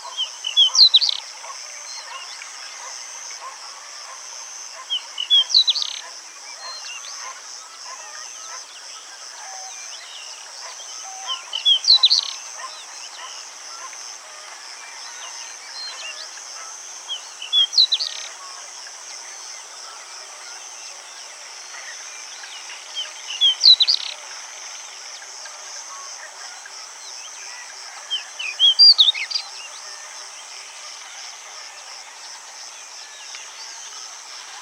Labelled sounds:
Pied Bush Chat (Saxicola caprata)
- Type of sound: song